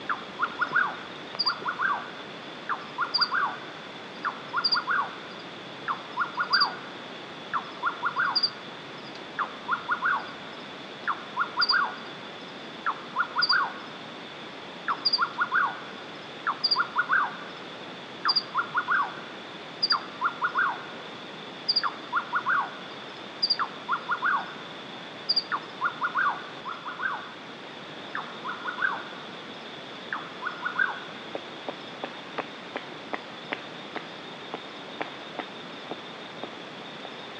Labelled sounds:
Rufous Nightjar (Antrostomus rufus)
- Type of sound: song
- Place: Inajá, State of Paraná, Brazil
- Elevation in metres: 280
- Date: 2021-04-22 06:00
- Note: Som mecânico com as asas ao fim da gravação